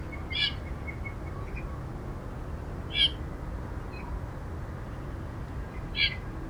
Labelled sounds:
Great Reed Warbler (Acrocephalus arundinaceus)
- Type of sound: call
- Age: juvenile
- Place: La Garde, Var, Provence-Alpes-Côte d'Azur, France
- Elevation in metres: 0
- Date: 2018-07-24 06:30
- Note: The bird was moving by fly in a water channel in wetland